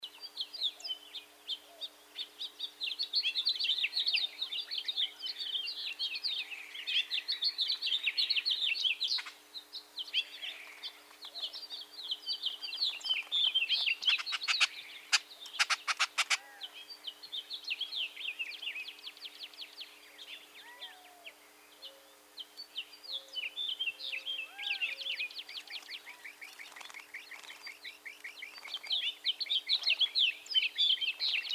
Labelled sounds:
Bullock's Oriole (Icterus bullockii)
- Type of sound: call, flight call
- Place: Portal, Arizona, United States
- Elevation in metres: 1400
- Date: 2013-05-16 05:11
- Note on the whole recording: Bullock's Oriole adult male low in short mesquites before sunrise, only a few rattles, but often audible wingbeats that I believe are deliberate, and odd, slightly ringing ree-ree-ree sounds that are the excited flight calls of the oriole, finally as it flew out past me ree-ree-ree ringing sounds: 0:04.5, 0:25 to 0:40, 0:49, 0:56, 1:27, 1:48, 2:04, 2:38, and 3:01 (closest); these seem to continue as the bird is rattling, or is it another bird? I have heard them a couple of other times, always linked circumstantially to Bullock's Oriole wingbeats: 0:12, 1:31, 1:40, 3:14 as it moved around